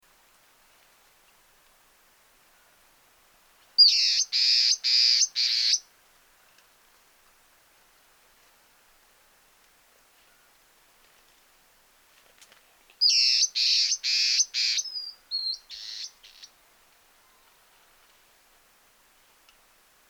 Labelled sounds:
Rufous-tailed Antbird (Drymophila genei)
- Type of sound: song
- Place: Parna Caparaó, Alto Caparaó, Minas Gerais, Brazil
- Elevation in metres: 1940
- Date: 2013-08-02 17:00
- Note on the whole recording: Scrub vegetation with bamboo tickets on the roadside. Attracted to playback a couple. Next to Cachoeira da Farofa entrance